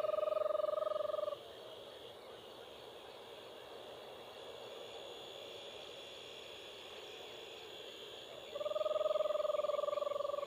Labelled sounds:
Eastern Screech Owl (Megascops asio)
- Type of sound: song